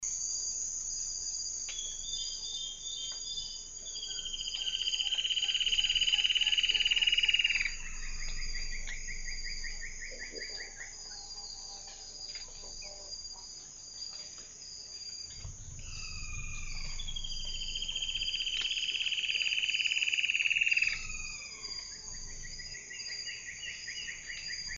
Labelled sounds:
White-browed Antbird (Myrmoborus leucophrys)
- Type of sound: song
- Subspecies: angustirostris
- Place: PN Virua, Roraima, Brazil
- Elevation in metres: 75
- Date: 2006-08-09 7:05